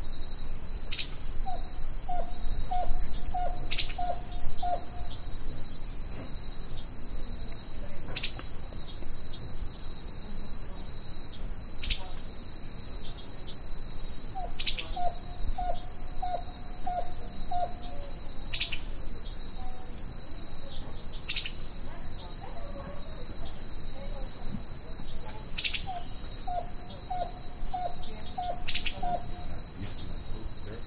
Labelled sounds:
White-lored Antpitta (Hylopezus fulviventris)
- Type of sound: song